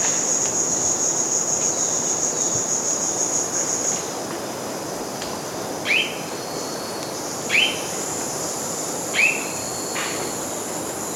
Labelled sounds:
Blue-rumped Manakin (Lepidothrix isidorei)